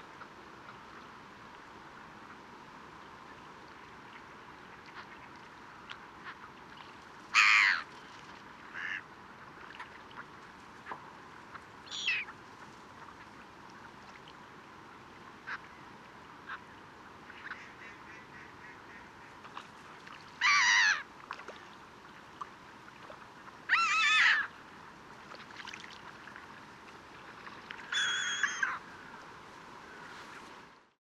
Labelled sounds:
Black-headed Gull (Chroicocephalus ridibundus)
- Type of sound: flight call